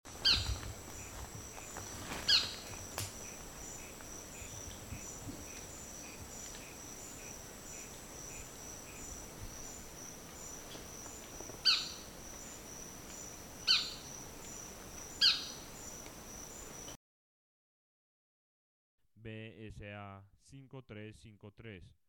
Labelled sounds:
Saffron-crested Tyrant-Manakin (Neopelma chrysocephalum)
- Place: PNN Chiribiquete, cunaré- Amú, Colombia
- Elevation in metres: 350
- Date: 2001-01-02